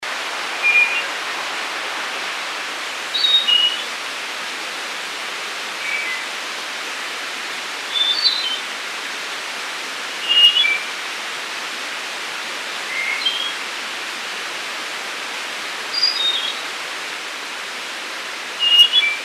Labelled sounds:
Slaty-backed Nightingale-Thrush (Catharus fuscater)
- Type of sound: song
- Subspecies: hellmayri
- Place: Sevegre Lodge, San Gerardo de Dota, Costa Rica
- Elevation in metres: 1200
- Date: 2012-06-28
- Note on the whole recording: next to one of the creeks at the lodge, filtered for water noise